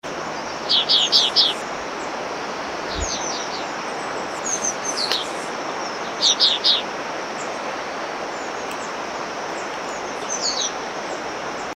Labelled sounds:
Whiskered Yuhina (Yuhina flavicollis)
- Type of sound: call
- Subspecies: flavicollis
- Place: Wangdue Valley, Bhutan
- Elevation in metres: 1800
- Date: 2012-11-08 10:30